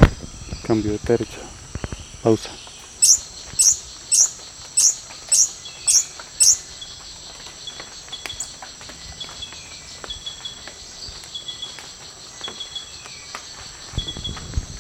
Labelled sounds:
Long-billed Hermit (Phaethornis longirostris)